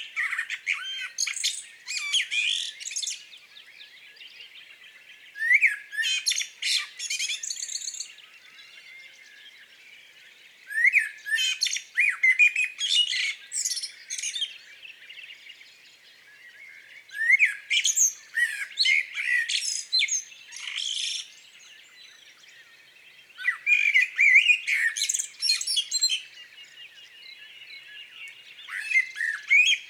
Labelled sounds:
Common Blackbird (Turdus merula)
- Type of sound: song